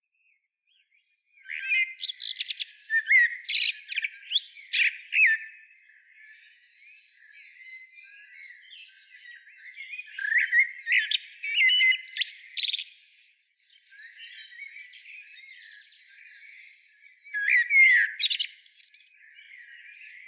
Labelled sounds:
Common Blackbird (Turdus merula)
- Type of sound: song
- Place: Essen-Werden, Ruhrgebiet, Nordrhein-Westfalen, Germany
- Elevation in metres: 90
- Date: 2017-03-25 05:31